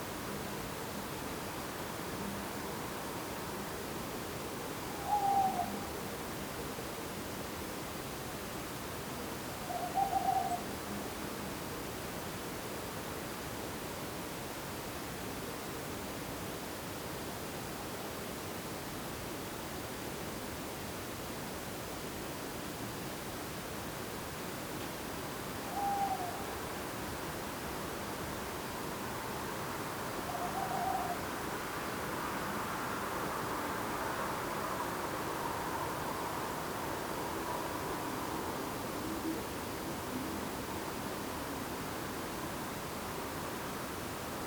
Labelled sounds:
Tawny Owl (Strix aluco)
- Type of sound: song